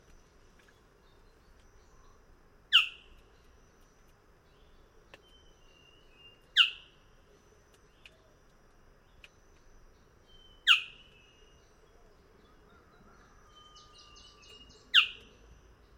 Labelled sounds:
Magnificent Bird-of-paradise (Diphyllodes magnificus)
- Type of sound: call
- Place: Syoubri, Arfak Mountains, Indonesia
- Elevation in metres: 1100
- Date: 2017-09-11 16:30